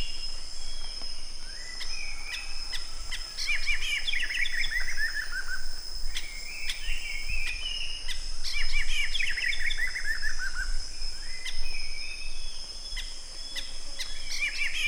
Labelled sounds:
Northern Golden Bulbul (Hypsipetes longirostris)
- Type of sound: song